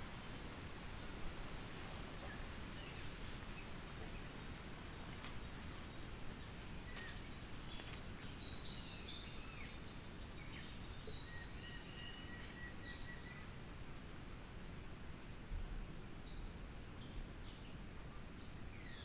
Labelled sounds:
Rufous-backed Stipplethroat (Epinecrophylla haematonota)
- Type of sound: song